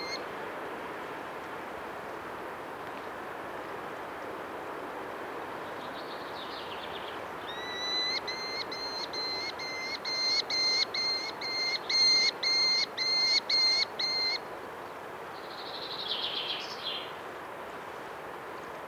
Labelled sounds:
Merlin (Falco columbarius)
- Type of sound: call